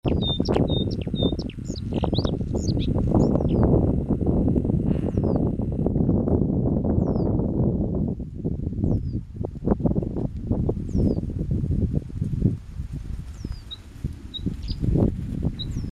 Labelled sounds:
Bluethroat (Luscinia svecica)
- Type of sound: song
- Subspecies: volgae
- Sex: male
- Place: Toky, Pidvolochys'kyi district, Ternopil's'ka oblast, Ukraine
- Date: 2015-04-12